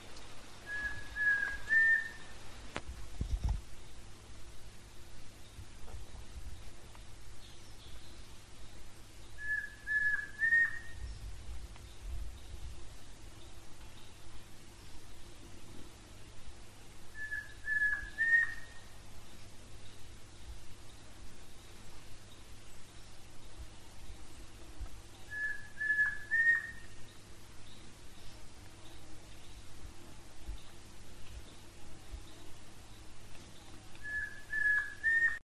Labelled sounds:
Rusty-tinged Antpitta (Grallaria przewalskii)
- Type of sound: song